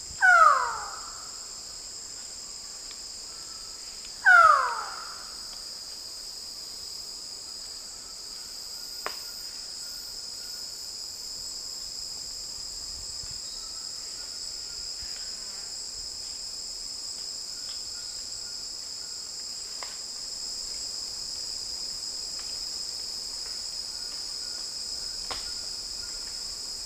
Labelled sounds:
Collared Forest Falcon (Micrastur semitorquatus)
- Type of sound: call